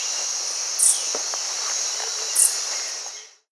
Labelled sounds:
Black-faced Dacnis (Dacnis lineata)
- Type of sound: flight call
- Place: Sani Lodge, Sucumbíos, Ecuador
- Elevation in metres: 240
- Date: 2019-06-25 10:00